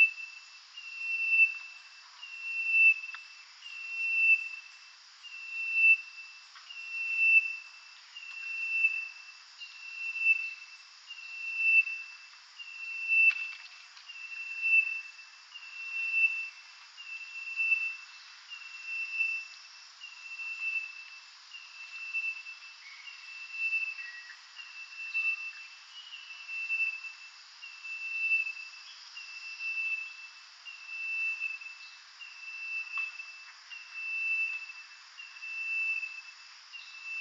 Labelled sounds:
Yellow-breasted Tailorbird (Orthotomus samarensis)
- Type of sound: song